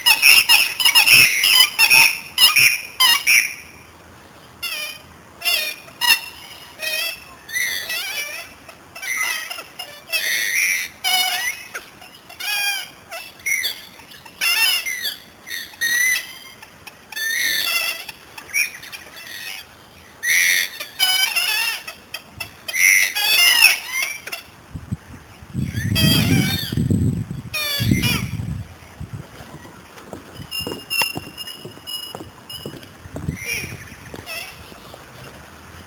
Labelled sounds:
Dusky Moorhen (Gallinula tenebrosa)
- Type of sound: call